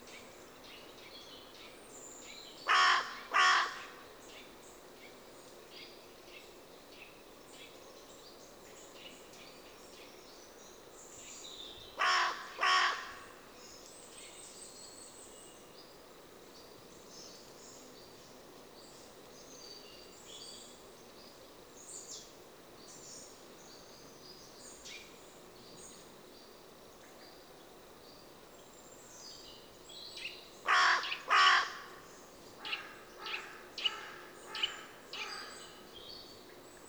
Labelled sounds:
Carrion Crow (Corvus corone)
- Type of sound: call